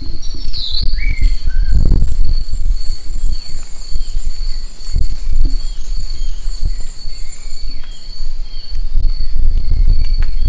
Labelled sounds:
White-breasted Wood Wren (Henicorhina leucosticta)
- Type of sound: song